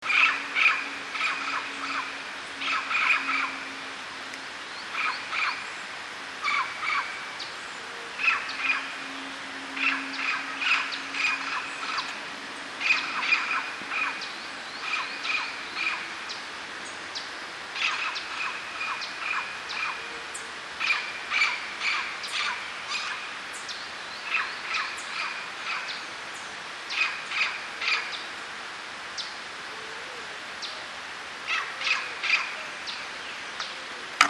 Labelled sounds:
Vinaceous-breasted Amazon (Amazona vinacea)
- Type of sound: flight call
- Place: Palma Sola, Santa Catarina, Brazil
- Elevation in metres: 850
- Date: 2013-09-12 08:00